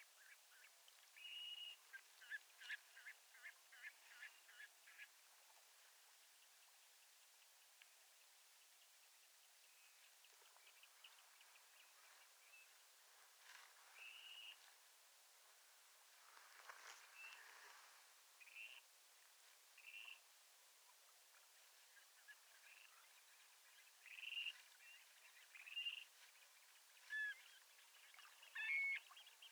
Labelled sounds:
Clark's Grebe (Aechmophorus clarkii)
- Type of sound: call